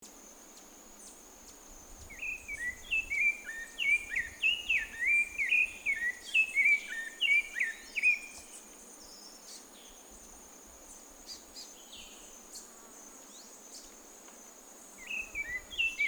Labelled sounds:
Rufous-bellied Thrush (Turdus rufiventris)
- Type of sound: song
- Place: RPPN Estação Veracel, Porto Seguro, Bahia, Brazil
- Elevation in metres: 90
- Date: 2013-10-24 07:00